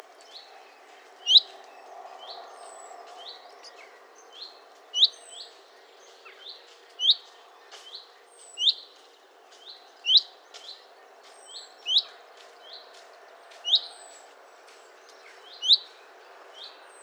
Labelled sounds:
Common Chaffinch (Fringilla coelebs)
- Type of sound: call
- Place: Parking - National Nature Reserve Beauguillot (near Sainte-Marie-du-Mont), Manche, Normandy, France
- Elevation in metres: 0
- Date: 2024-03-06 09:32